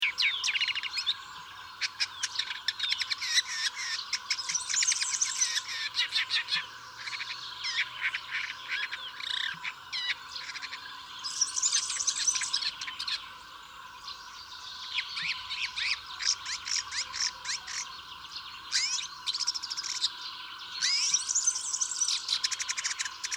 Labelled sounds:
Woodchat Shrike (Lanius senator)
- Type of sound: song
- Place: Lesbos Prefecture (near Achladeri), North Aegean, Egeo, Greece
- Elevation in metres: 10
- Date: 2014-05-13 08:00